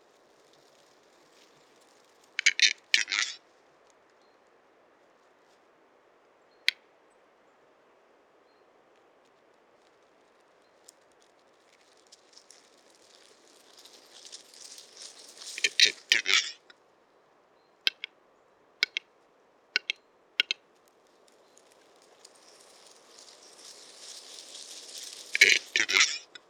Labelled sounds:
Western Capercaillie (Tetrao urogallus)